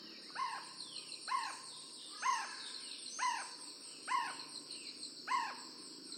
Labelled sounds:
Glittering Kingfisher (Caridonax fulgidus)
- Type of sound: call
- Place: Kota Komba, Kabupaten Manggarai Timur, Nusa Tenggara Timur, Indonesia
- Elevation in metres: 180
- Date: 2017-06-30 07:00